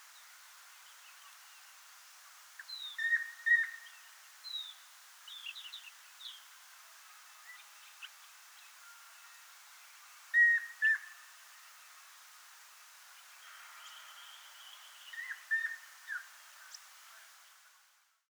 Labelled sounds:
Grey-headed Woodpecker (Picus canus)
- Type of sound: call